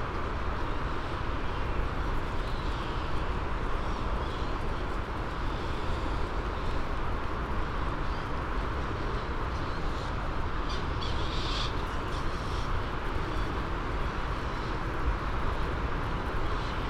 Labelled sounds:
Bonin Petrel (Pterodroma hypoleuca)